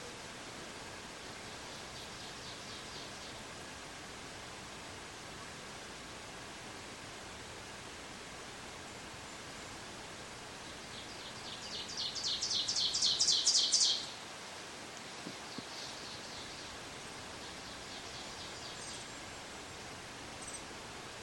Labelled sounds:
Ovenbird (Seiurus aurocapilla)
- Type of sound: song
- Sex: male
- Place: Beauvais Lake PP, Canada
- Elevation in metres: 1400
- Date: 2018-06-27 10:00
- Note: Three males singing in forest